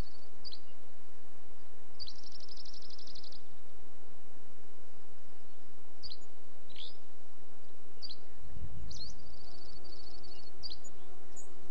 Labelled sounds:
American Dusky Flycatcher (Empidonax oberholseri)
- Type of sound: song